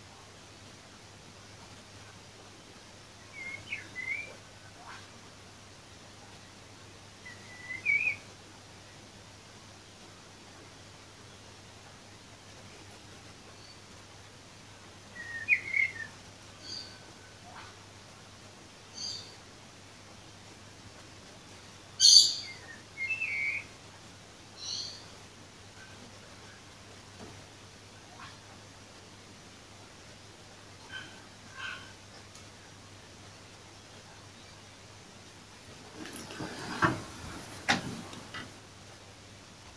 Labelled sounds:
Common Blackbird (Turdus merula)
- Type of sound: song